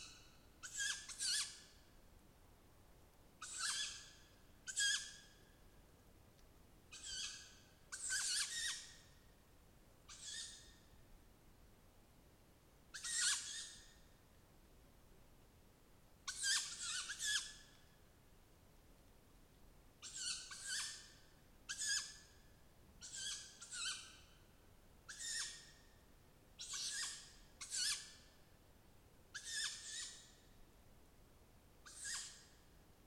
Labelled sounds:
Tawny Owl (Strix aluco)
- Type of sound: begging call